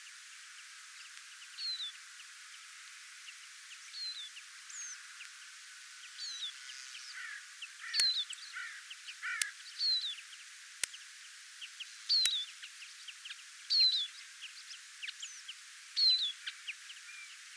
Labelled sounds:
Red-throated Pipit (Anthus cervinus)
- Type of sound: flight call